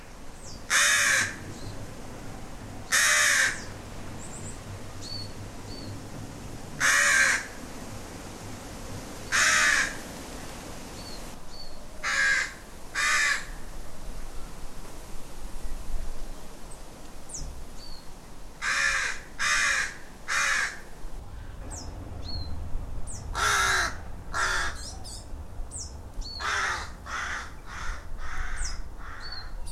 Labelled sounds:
Rook (Corvus frugilegus)
- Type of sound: call
- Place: Bangor, North Down, Northern Ireland, United Kingdom
- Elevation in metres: 30
- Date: 2014-07-14 15:30
- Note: Two Rooks in the vicinity of a garden feeder. The fully grown juvenile preferred to let the adult (presumably its parent) extricate seed and feed it. Maybe the young bird was less able to manage? The calls are a combination of the young bird's caw versus the adult. The youngster calls through the early part of the recording; the parent commences just after 0:23 and continues to the end. Apart from the adult's deeper voice, the caw's construction is similar. The sound starts abruptly, peaks, then fades. The effect is to make the overall composition neat and compact. Potentially, this might amount to a subtle distinction from the sound of Hooded Crow XC194048. In Hooded Crow and presumably Carrion Crow, there is more of a drawl throughout the utterance. Put another way, Hooded Crow produces a more slouched sound. Perhaps there is some merit in checking the discernibility of the syllables that make up the caw. In Rook, the caw amounts to an acoustic blur (because the syllables seem to merge into a wall of sound). However, in Hooded Crow, the syllables are fractionally slower. As a result, the delivery comes across as 'grinding'. Hence, Rook's squawk is smooth whereas Hooded Crow's is a touch - for want for a better word - corrugated